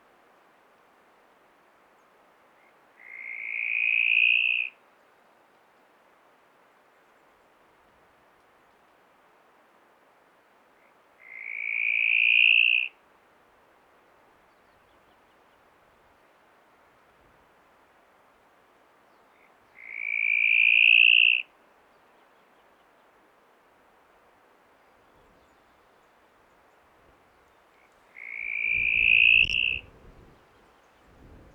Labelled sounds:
Stripe-headed Antpitta (Grallaria andicolus)
- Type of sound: song